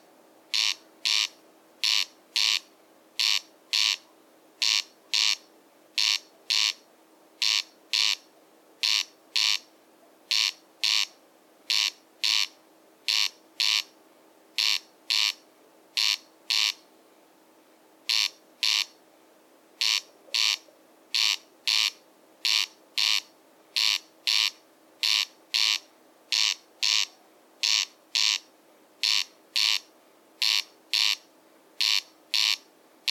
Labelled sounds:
Corn Crake (Crex crex)
- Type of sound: song